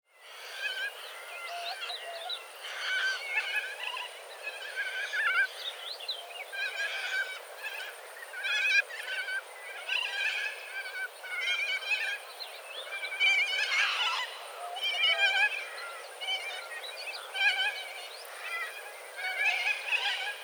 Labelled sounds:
Little Corella (Cacatua sanguinea)
- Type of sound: call
- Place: Karumba, Carpentaria Shire, Queensland, Australia
- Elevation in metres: 0
- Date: 2022-02-03 19:30